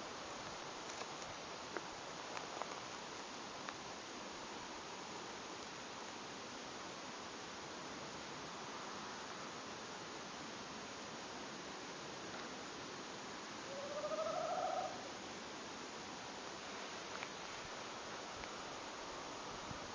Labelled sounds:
Tawny Owl (Strix aluco)
- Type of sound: call